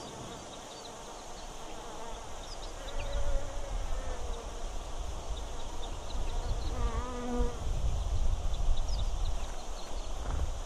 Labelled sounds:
Red Crossbill (Loxia curvirostra)